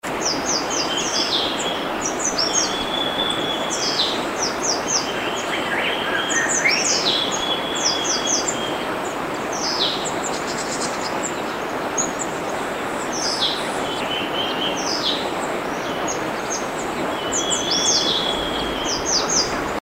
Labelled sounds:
Whiskered Yuhina (Yuhina flavicollis)
- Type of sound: call, song
- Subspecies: flavicollis
- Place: Chendebji, Trongsa, Bhutan
- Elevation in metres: 2400
- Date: 2012-11-09 14:30